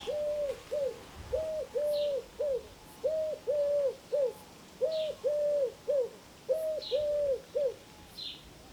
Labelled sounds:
Eurasian Collared Dove (Streptopelia decaocto)
- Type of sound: song
- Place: Gmina Krzemieniewo (near Bojanice), leszczyński, Wielkopolskie, Poland
- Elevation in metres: 100
- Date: 2021-08-10 08:02
- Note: Old small orchard at the edge of the village. Probably female. Bird singing from a external TV aerial. Recorder Zoom H5 + Sennheiser MKE 600